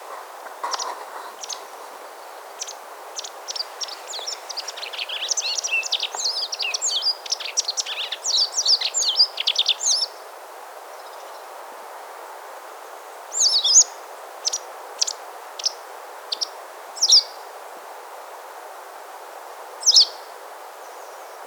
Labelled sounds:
White Wagtail (Motacilla alba)
- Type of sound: song
- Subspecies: baicalensis
- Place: Rechka Mishiha village at Baikal Ringing Station, Tankhoy, Irkutsk, Russian Federation
- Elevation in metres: 461
- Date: 2018-05-27 12:10